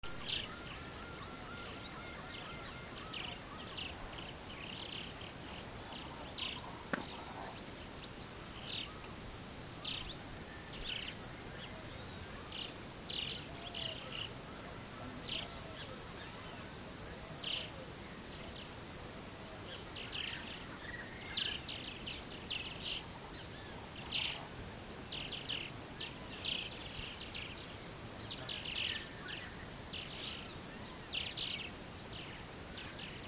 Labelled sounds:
Grey-breasted Martin (Progne chalybea)
- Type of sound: song
- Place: Yondó, Antioquia (Ciénaga de Barbacoas), Colombia
- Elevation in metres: 90
- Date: 2013-01-11 17:23